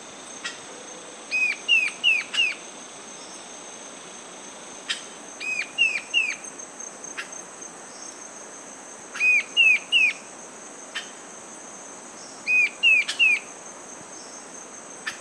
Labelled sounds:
Peruvian Warbling Antbird (Hypocnemis peruviana)
- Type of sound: call